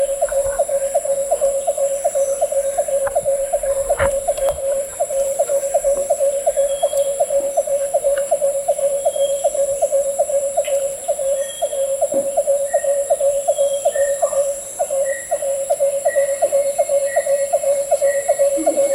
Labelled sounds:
Golden-whiskered Barbet (Psilopogon chrysopogon)
- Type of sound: song
- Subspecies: chrysopsis
- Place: Rainforest Discovery Center, Sepilok, Sabah, Borneo, Malaysia
- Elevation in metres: 20
- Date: 2018-02-18 10:00